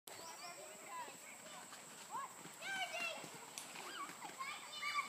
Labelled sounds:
Solitary Sandpiper (Tringa solitaria)
- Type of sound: flight call
- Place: Pittsburgh, Allegheny County, Pennsylvania, United States
- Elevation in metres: 340
- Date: 2014-08-23 14:15